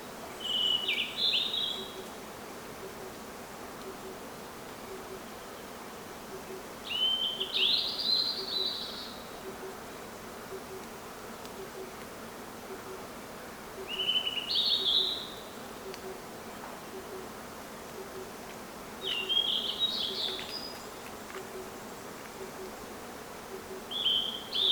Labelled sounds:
Yellow-rumped Flycatcher (Ficedula zanthopygia)
- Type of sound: song